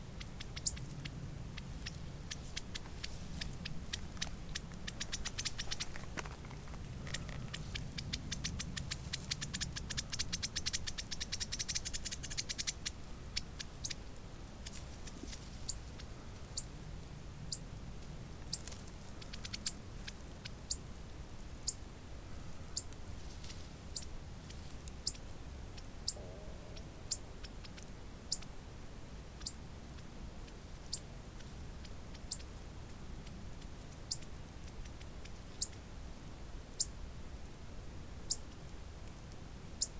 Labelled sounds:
Savi's Warbler (Locustella luscinioides)